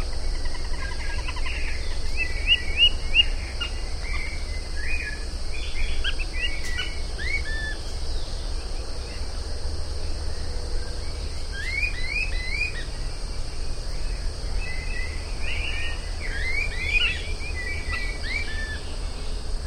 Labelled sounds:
Bright-rumped Attila (Attila spadiceus)